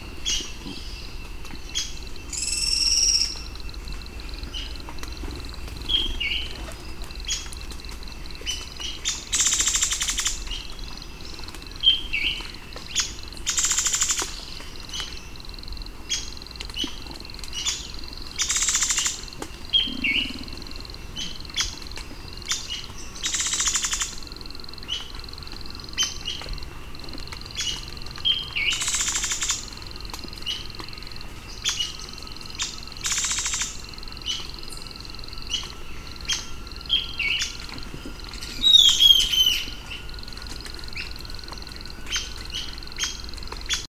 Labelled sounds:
Ferruginous Antbird (Drymophila ferruginea)